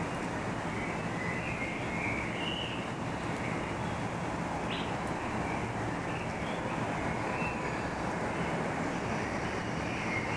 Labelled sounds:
Spotted Crake (Porzana porzana)
- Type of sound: nocturnal flight call
- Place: Dunkerque, Nord, Hauts-de-France, France
- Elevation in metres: 10
- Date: 2021-03-30 04:56